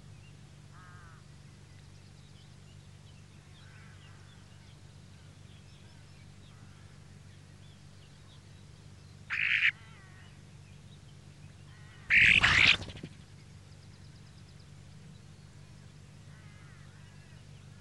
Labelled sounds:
Common Starling (Sturnus vulgaris)
- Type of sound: call